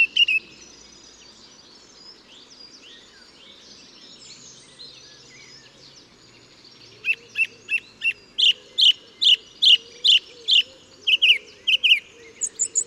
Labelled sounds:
Song Thrush (Turdus philomelos)
- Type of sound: song